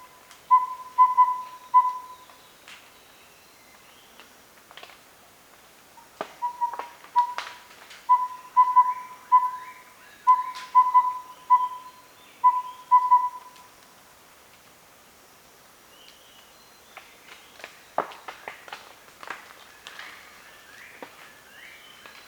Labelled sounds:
Collared Owlet (Taenioptynx brodiei)
- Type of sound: song